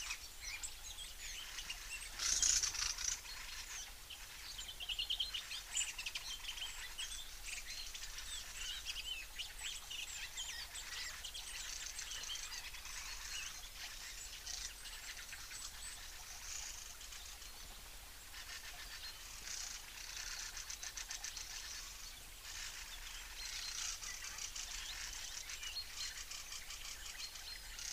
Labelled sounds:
Mistle Thrush (Turdus viscivorus)